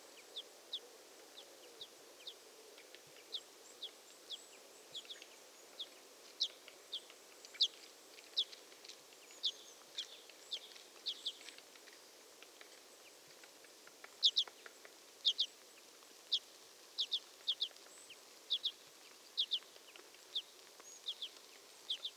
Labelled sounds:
Lesser Redpoll (Acanthis cabaret)
- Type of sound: flight call
- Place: Saint-Léger-en-Yvelines, Yvelines, Île-de-France, France
- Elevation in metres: 130
- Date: 2021-01-10 08:00